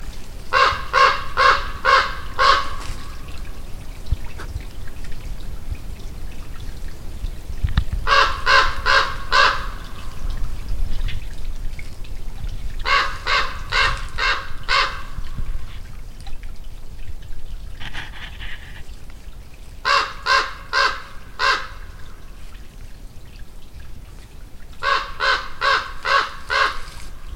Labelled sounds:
Northern Raven (Corvus corax)
- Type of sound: call
- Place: Pine Canyon, Atascosa Mountains, United States
- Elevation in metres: 2375
- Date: 2012-12-22 12:52
- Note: Same individual as in XC116979, calls giving at end of long series of song phrases and shortly before taking off